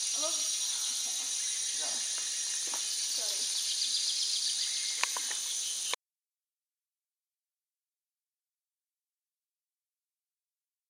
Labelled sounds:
Arctic Warbler (Phylloscopus borealis)
- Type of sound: subsong
- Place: Seribu Riam, Murung Raya, Central Kalimantan, Indonesia
- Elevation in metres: 850
- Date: 2014-04-01 12:00